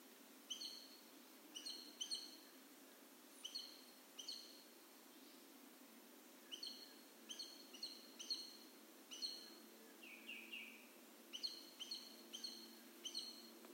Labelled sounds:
Collared Aracari (Pteroglossus torquatus)
- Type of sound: call
- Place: Centenario Fragment (Restricted), Panama
- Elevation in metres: 180
- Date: 2021-03-26 09:00